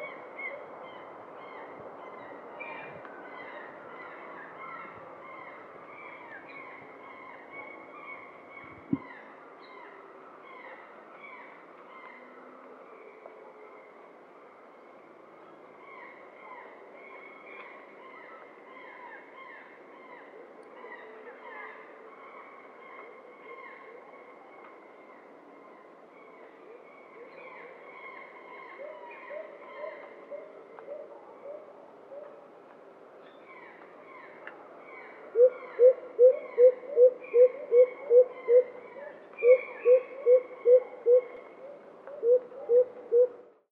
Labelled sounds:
Blue-capped Motmot (Momotus coeruliceps)